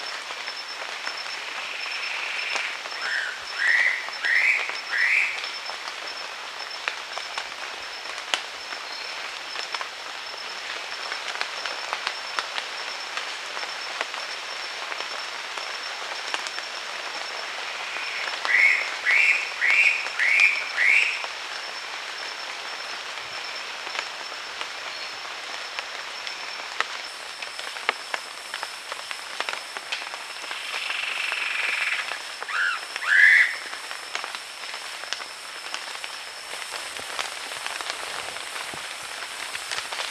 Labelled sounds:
Cryptic Treehunter (Cichlocolaptes mazarbarnetti)